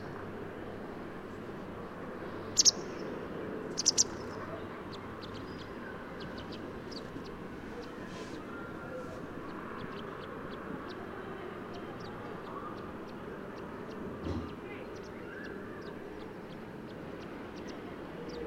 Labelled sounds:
White Wagtail (Motacilla alba)